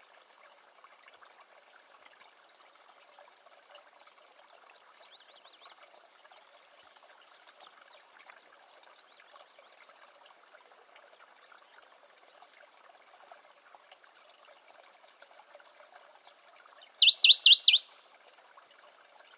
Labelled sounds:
Dusky Warbler (Phylloscopus fuscatus)
- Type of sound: song